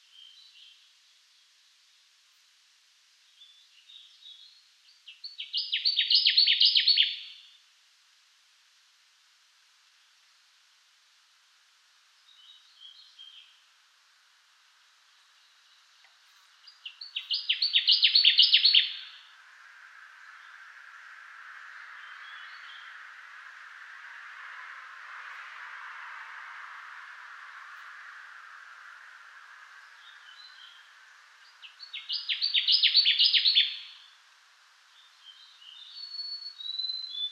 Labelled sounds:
Connecticut Warbler (Oporornis agilis)
- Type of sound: song